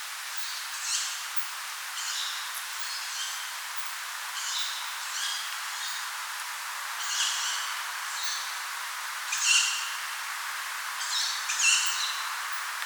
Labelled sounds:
Tawny Owl (Strix aluco)
- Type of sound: begging call